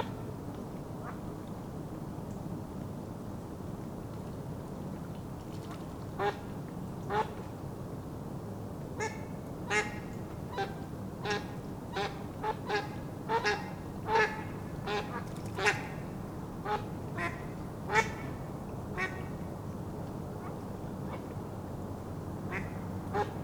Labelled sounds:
Mallard (Anas platyrhynchos)
- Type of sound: call